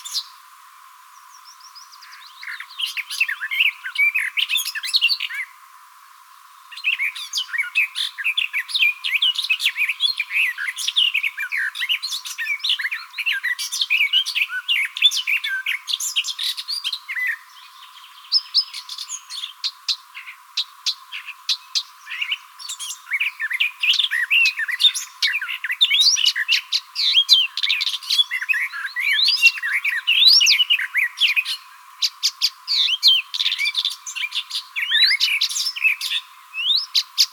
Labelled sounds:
Blyth's Reed Warbler (Acrocephalus dumetorum)
- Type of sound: song